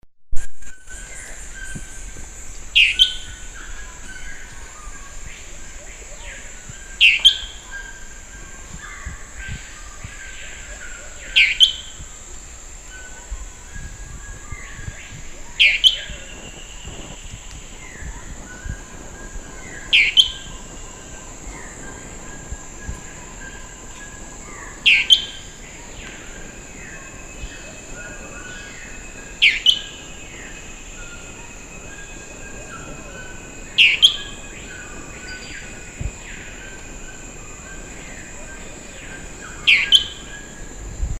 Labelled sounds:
Dwarf Tyrant-Manakin (Tyranneutes stolzmanni)
- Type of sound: song
- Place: Itaituba, Para, Brazil
- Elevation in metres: 110
- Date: 2013-02-01 07:30